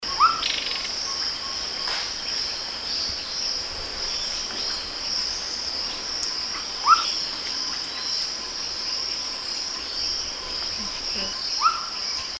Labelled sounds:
Black-winged Oriole (Oriolus nigripennis)
- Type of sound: call
- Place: Mount Cameroon, Cameroon
- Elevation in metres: 1100
- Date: 2012-03-27
- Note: Unseen bird in thick upper canopy, due to the short upslurred call I believe this is Black-winged not Western